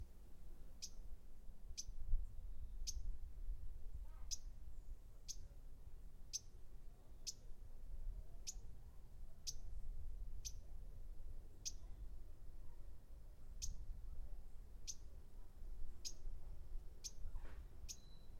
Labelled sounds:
Mourning Warbler (Geothlypis philadelphia)
- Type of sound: call
- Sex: male
- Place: Finca Cristina, Paraíso, Cartago, Costa Rica
- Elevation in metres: 1300
- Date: 2015-10-06 09:12
- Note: Adult male plumage, feeding 30-50cm off the ground in garden. Cloud cover 75%